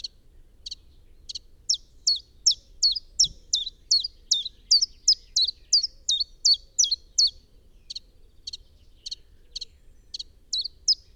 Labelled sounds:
Common Chiffchaff (Phylloscopus collybita)